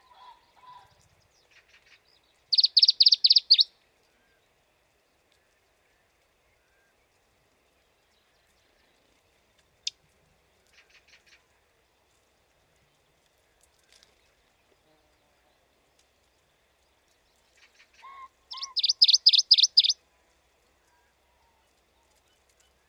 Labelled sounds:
Dusky Warbler (Phylloscopus fuscatus)
- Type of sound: song